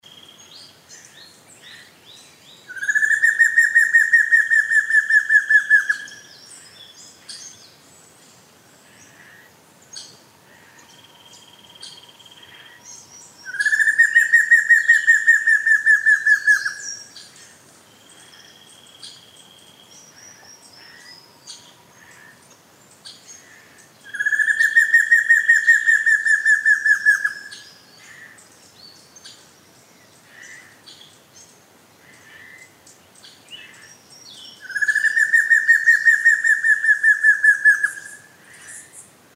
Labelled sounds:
Giant Antshrike (Batara cinerea)
- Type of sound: song
- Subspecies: cinerea
- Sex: male
- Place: Alto Ribeira State Park (PETAR), São Paulo State, Brazil
- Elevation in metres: 550
- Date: 2012-11-06 07:30